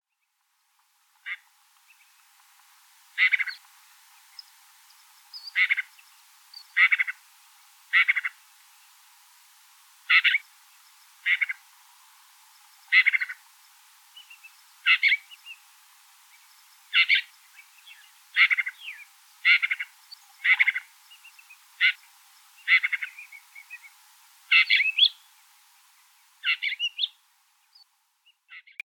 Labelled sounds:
Cape Robin-Chat (Cossypha caffra)
- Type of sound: call
- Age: adult
- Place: City of Matlosana (near Klerksdorp), Southern DC, North West, South Africa
- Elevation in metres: 1300
- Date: 2021-05-04 09:00
- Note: Bird making calls hear evening and morning, but with a slight difference to what is normally heard